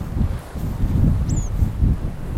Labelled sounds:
Red-throated Pipit (Anthus cervinus)
- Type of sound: call, flight call
- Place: Jastarnia, pucki, pomorskie, Poland
- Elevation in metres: 0
- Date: 2016-10-16 11:00
- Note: Flight call of one of the two 1-st winter birds present on the spot